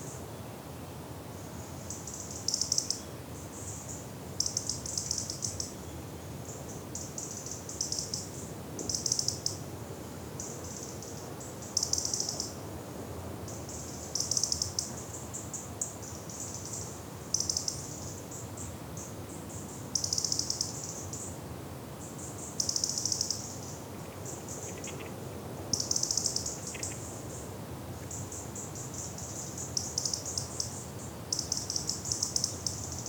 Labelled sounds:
European Robin (Erithacus rubecula)
- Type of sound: call